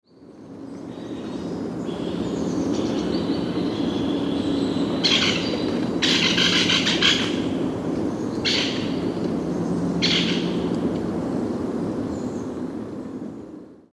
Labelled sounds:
Great Spotted Woodpecker (Dendrocopos major)
- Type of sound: call
- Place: Viernheimer Heide, Germany
- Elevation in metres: 98
- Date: 2010-08-22 08:10
- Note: calls of two juveniles fighting